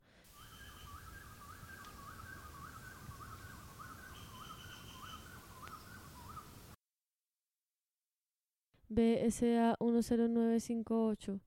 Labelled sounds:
Dark-backed Wood Quail (Odontophorus melanonotus)
- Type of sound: song
- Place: Nariño, Ricaurte, Reserva Natural La Planada, Al sur de Ricaurte, Colombia
- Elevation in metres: 1800
- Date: 1992-06-21